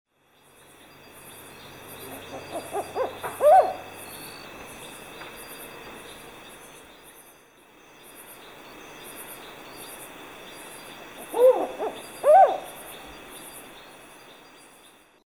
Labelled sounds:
Black-and-white Owl (Strix nigrolineata)
- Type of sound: song, call
- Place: Santo Domingo: 'Tinalandia', Ecuador
- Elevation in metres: 850
- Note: Moore et al. 2013: Bird Sounds of Ecuador DVD. Pair. Interval shortened